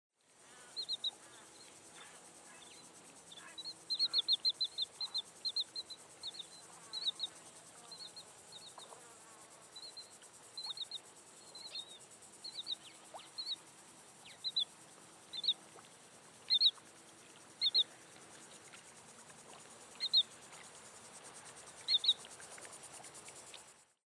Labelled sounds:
Royal Tern (Thalasseus maximus)
- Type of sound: begging call
- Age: juvenile
- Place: Merritt Island NWR, Pumphouse Road, Brevard County, Florida, United States
- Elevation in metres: 0
- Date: 2015-08-07 10:17
- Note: - juvenile begging call from bird in flock next to an adult, first on ground and then followed adult in flight